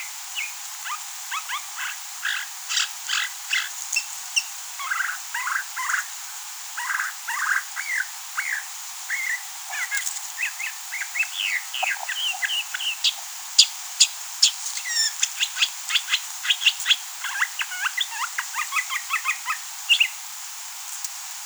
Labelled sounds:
Northern Mockingbird (Mimus polyglottos)
- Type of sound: song